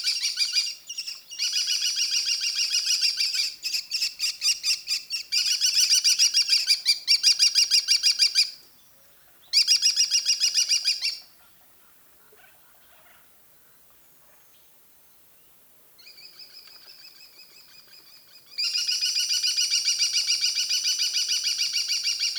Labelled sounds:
American Kestrel (Falco sparverius)